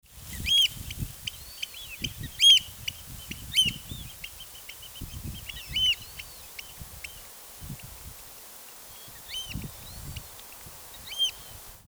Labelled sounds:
Eurasian Oystercatcher (Haematopus ostralegus)
- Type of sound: call
- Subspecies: ostralegus
- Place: Burnham-Overy-Staithe, Norfolk, United Kingdom
- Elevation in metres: 1
- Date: 2009-02-17 09:45